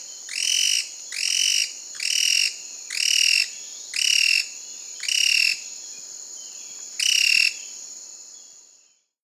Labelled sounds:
Snethlage's Tody-Tyrant (Hemitriccus minor)
- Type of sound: call, song
- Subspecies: pallens
- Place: Reserva Natural Palmarí, Rio Javarí, AM, Brazil
- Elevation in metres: 80
- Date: 2018-08-09 08:00